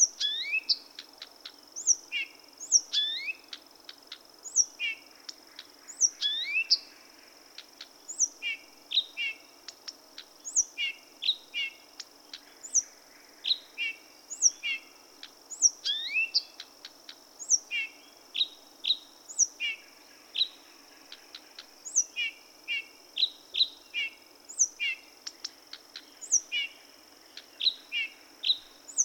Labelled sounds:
Blyth's Reed Warbler (Acrocephalus dumetorum)